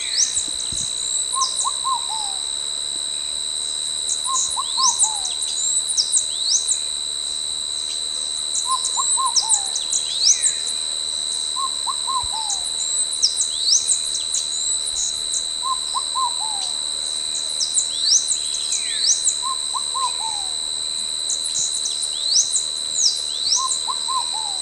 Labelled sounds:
Ruddy Pigeon (Patagioenas subvinacea)
- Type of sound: song
- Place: Caño Colorado, Monagas, Venezuela
- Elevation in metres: 0
- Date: 1993-07-25
- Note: ID certainty 100%. (Archiv. tape 4 side B track 17 seq. A)